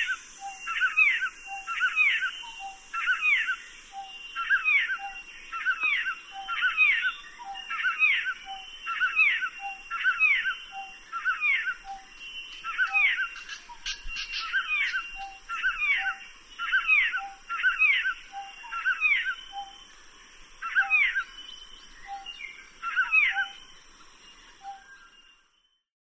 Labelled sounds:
Slender-billed Greenbul (Stelgidillas gracilirostris)
- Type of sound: call